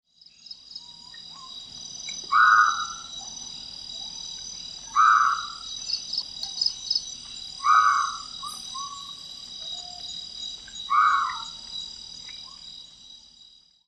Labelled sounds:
Blyth's Frogmouth (Batrachostomus affinis)
- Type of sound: dawn song
- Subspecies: affinis
- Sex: male
- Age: adult
- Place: Lenggor Forest, Johor, Malaysia
- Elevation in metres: 60
- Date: 2023-08-05 06:00